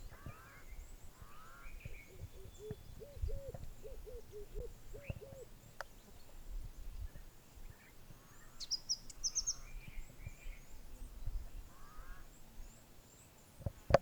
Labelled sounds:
Variable Sunbird (Cinnyris venustus)